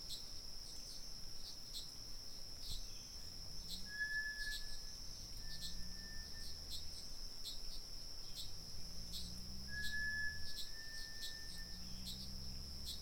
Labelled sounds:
Cinereous Tinamou (Crypturellus cinereus)
- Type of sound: song